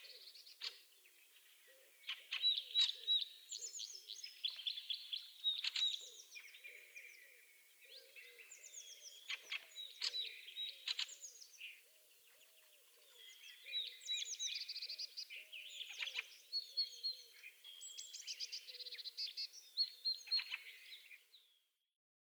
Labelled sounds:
Red Crossbill (Loxia curvirostra)
- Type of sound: song